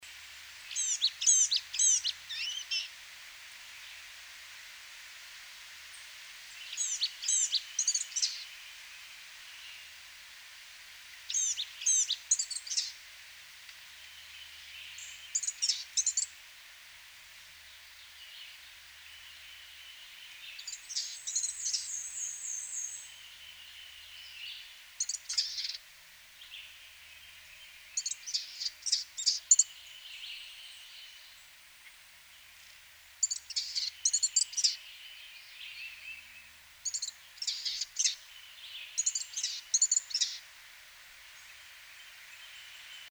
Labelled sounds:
Blue-grey Gnatcatcher (Polioptila caerulea)
- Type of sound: song
- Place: Glassboro WMA, NJ, United States
- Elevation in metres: 40
- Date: 2013-05-05 08:30